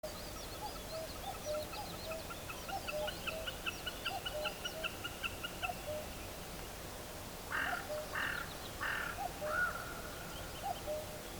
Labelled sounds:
Common Snipe (Gallinago gallinago)
- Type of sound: call
- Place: Khonuu, Momskiy Natsional'nyy Ulus, Respublika Sakha (Yakutiya), Russian Federation
- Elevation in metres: 200
- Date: 2021-06-07 11:00